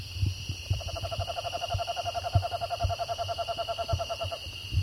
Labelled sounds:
Long-tufted Screech Owl (Megascops sanctaecatarinae)
- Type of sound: song
- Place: Alrededores del Infiernillo, Uruguay
- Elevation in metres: 270
- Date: 2011-03-08